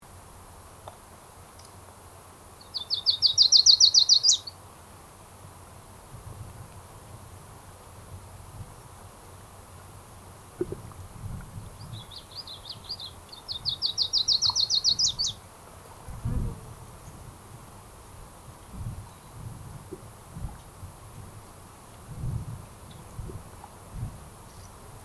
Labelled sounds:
Lucy's Warbler (Leiothlypis luciae)
- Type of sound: song
- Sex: male
- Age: adult
- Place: Lincoln Ranch, Bill Williams River, Arizona, United States
- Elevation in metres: 260
- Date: 2022-05-14 11:00
- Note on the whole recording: About 10m away in willow dominated riparian area